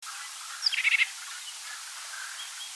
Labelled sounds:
Ashy Tit (Melaniparus cinerascens)
- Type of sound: call
- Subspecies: cinerascens
- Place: Benfontijn Gamereserve, Lejweleputswa, Free State, South Africa
- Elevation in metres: 1200
- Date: 2013-01-06